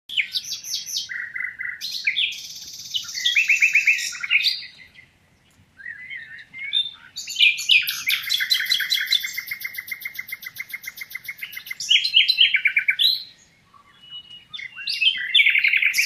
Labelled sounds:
Common Nightingale (Luscinia megarhynchos)
- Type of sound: song
- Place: Brandenburg (near Spreenhagen), Brandenburg, Germany
- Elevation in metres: 40
- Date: 2017-05-14 04:17
- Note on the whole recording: Two singers